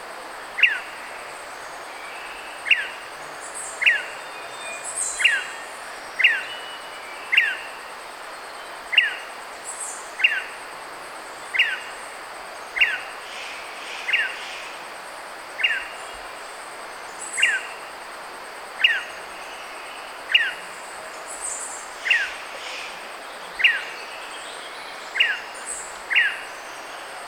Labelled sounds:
Grey-breasted Wood Wren (Henicorhina leucophrys)